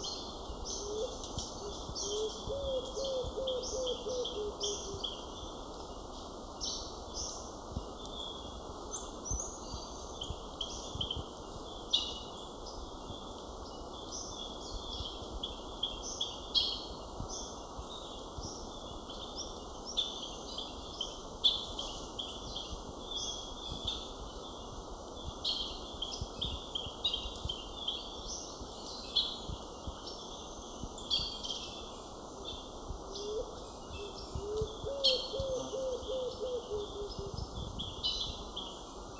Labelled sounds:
Eastern Bronze-naped Pigeon (Columba delegorguei)
- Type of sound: call